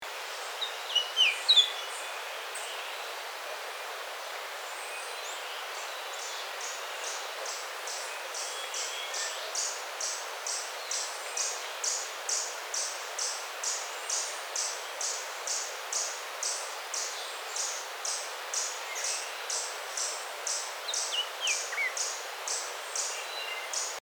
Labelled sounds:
Black-thighed Grosbeak (Pheucticus tibialis)
- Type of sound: song
- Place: Sendero Los Quetzales, Chiriqui Province, Panama
- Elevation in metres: 2400
- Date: 2009-03-22 08:30
- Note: very quiet songs given a couple of times by a close bird